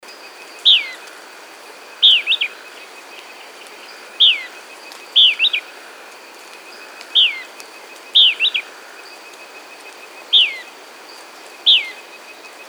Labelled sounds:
Euler's Flycatcher (Lathrotriccus euleri)
- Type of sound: song
- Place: Turvo, Turvo, Paraná, Brazil
- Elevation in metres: 1000
- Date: 2014-11-25 05:56